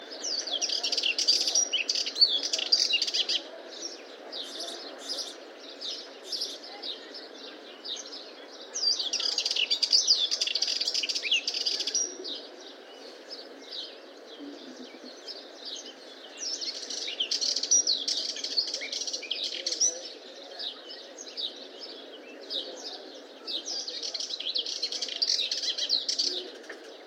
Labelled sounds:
Sardinian Warbler (Curruca melanocephala)
- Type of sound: flight call, song
- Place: Limni Agias, Chania, Crete, Greece
- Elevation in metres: 40
- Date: 2013-05-03 05:00